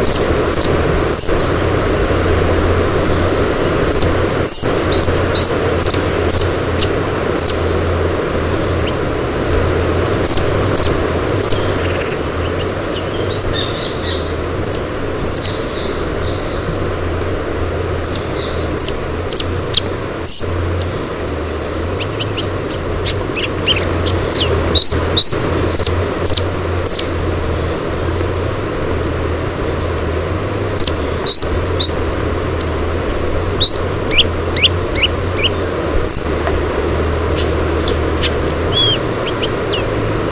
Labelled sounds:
Scaly-breasted Hummingbird (Phaeochroa cuvierii)
- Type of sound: song